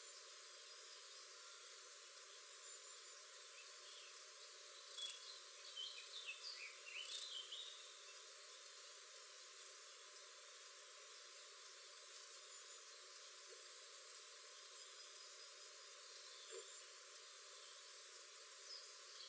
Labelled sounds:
Eurasian Blackcap (Sylvia atricapilla)
- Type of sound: song